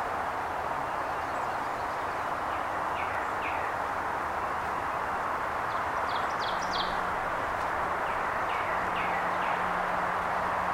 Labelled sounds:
Ovenbird (Seiurus aurocapilla)
- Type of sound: song